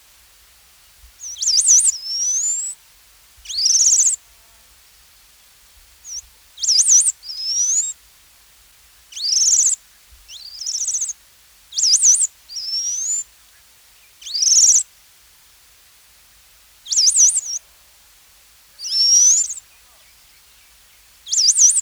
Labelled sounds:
Grey-winged Inca Finch (Incaspiza ortizi)
- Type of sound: song